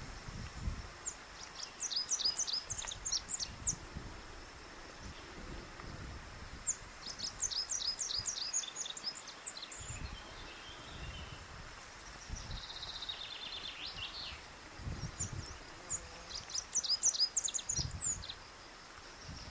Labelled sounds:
Rock Bunting (Emberiza cia)
- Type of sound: song